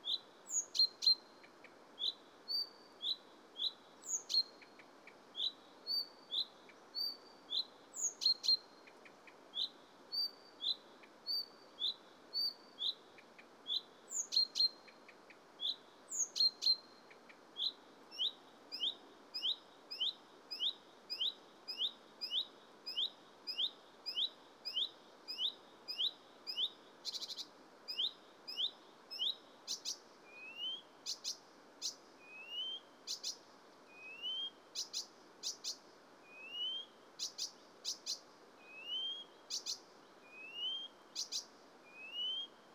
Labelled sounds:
Blyth's Reed Warbler (Acrocephalus dumetorum)
- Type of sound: song